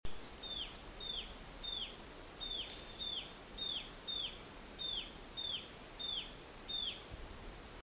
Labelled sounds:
Crescent-chested Puffbird (Malacoptila striata)
- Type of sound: song
- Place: Atibaia, São Paulo, Brazil
- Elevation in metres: 800
- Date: 2014-08-22 14:00